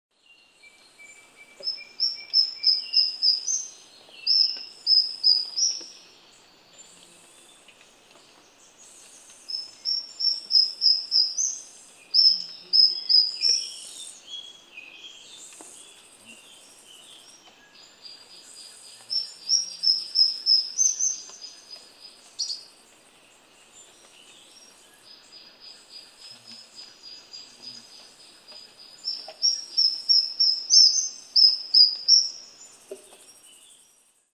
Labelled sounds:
Esmeraldas Antbird (Sipia nigricauda)
- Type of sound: call, duet, agitated duet
- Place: Esmeraldas: Río Negro Chico, S of Alto Tambo, Ecuador
- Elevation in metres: 1100